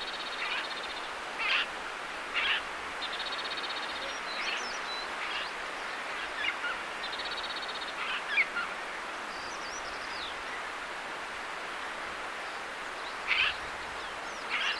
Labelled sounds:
Szechenyi's Monal-Partridge (Tetraophasis szechenyii)
- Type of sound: call